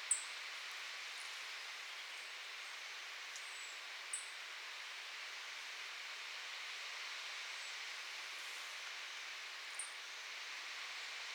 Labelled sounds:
Black-faced Bunting (Emberiza spodocephala)
- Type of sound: call